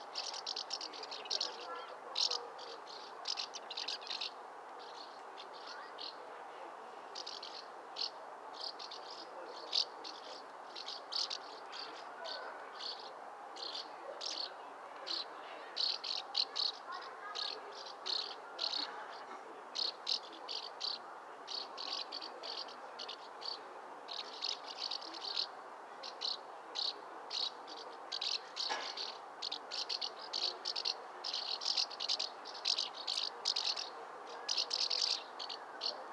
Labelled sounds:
Common House Martin (Delichon urbicum)
- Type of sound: flight call